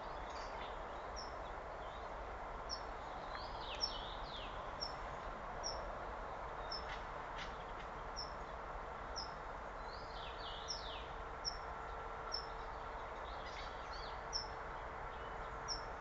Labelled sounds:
Tree Pipit (Anthus trivialis)